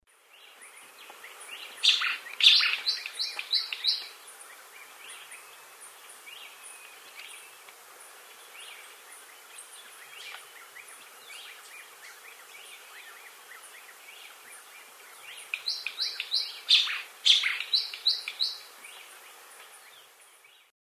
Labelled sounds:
Beautiful Jay (Cyanolyca pulchra)
- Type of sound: call
- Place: Pichincha: Tandayapa ridge 3 km SSW Tandayapa, Ecuador
- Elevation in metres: 2250
- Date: 1997-03-06 09:30